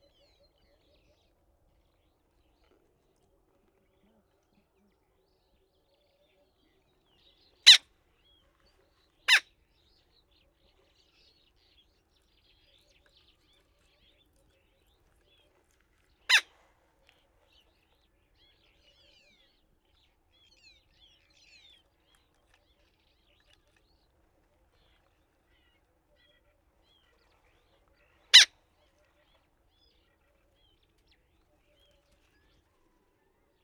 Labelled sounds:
Stresemann's Bushcrow (Zavattariornis stresemanni)
- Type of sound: call